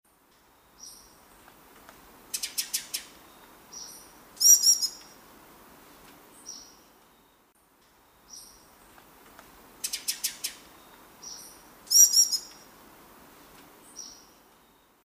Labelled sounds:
Ochre-breasted Tanager (Chlorothraupis stolzmanni)
- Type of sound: call, flight call
- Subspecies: dugandi
- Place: Esmeraldas: Río Negro Chico, S of Alto Tambo, Ecuador
- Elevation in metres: 1100